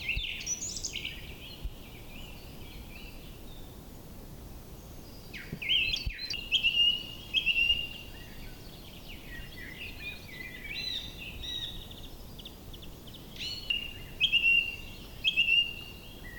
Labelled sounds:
Song Thrush (Turdus philomelos)
- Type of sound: song